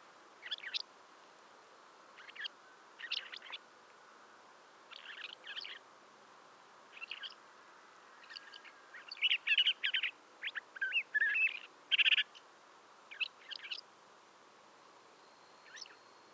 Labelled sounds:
Curve-billed Thrasher (Toxostoma curvirostre)